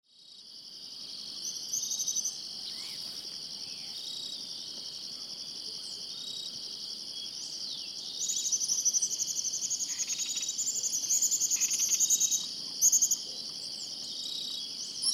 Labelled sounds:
Tropical Kingbird (Tyrannus melancholicus)
- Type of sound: song
- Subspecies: melancholicus
- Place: Zumba, Zamora Chinchipe, Ecuador
- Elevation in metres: 1200
- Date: 2017-10-04 07:30